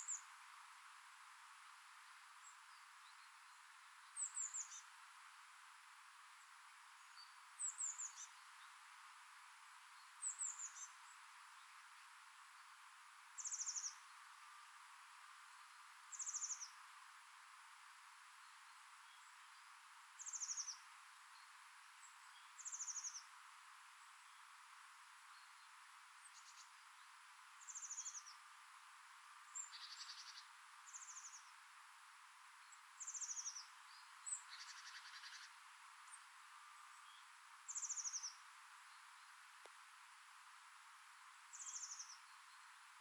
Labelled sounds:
Eurasian Blue Tit (Cyanistes caeruleus)
- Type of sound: call